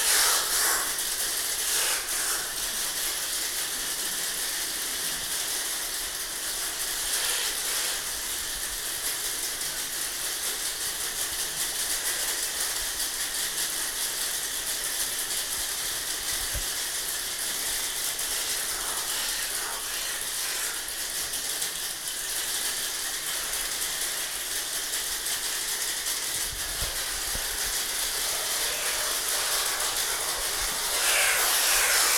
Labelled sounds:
Oilbird (Steatornis caripensis)